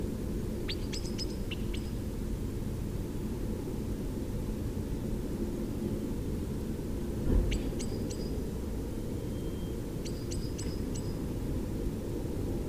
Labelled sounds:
Common Blackbird (Turdus merula)
- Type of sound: alarm call
- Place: Roosendaal, Roosendaal, Noord-Brabant, Netherlands
- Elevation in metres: 10
- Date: 2020-09-12 06:27